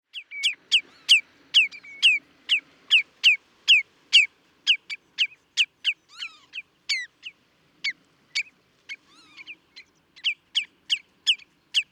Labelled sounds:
Common Redshank (Tringa totanus)
- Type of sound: alarm call
- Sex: female, male
- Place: Gotland, Gotlands län, Sweden
- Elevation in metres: 30
- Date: 2018-07-08 06:34